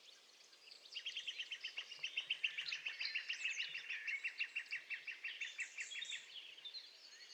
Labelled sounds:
Iberian Green Woodpecker (Picus sharpei)
- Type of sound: flight call
- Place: Ria-Sirach, Pyrénées-Orientales, Occitanie, France
- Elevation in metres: 500
- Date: 2021-05-13 08:00